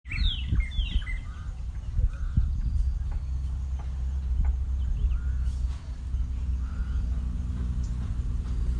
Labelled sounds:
White-browed Robin-Chat (Cossypha heuglini)
- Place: Gitesi, Karongi, Western Province, Rwanda
- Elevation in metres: 1500
- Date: 2022-06-08 14:30
- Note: It is necessary to turn up the volume to hear it. Recorded in IPRC Karongi Nyamyshaba site in Rwanda close to the buffer zone around the lake Kivu. Anthropised zone but with more vegetation, tall trees and bushes. I thought of a Pycnonotus barbatus, otherwise Cossypha Heuglini or Turdus pelios. In the background probably Corvus albus